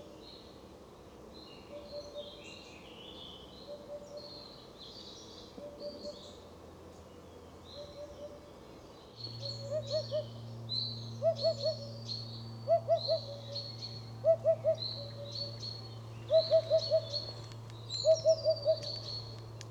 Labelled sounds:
Eurasian Hoopoe (Upupa epops)
- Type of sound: song